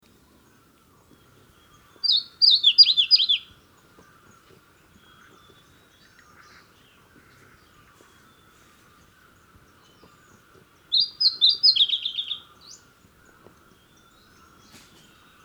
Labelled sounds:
White-spectacled Warbler (Phylloscopus intermedius)
- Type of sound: song
- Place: Below Bompu Camp Eagles Nest at 1200 m, India
- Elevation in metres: 1300
- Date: 2019-04-23 13:00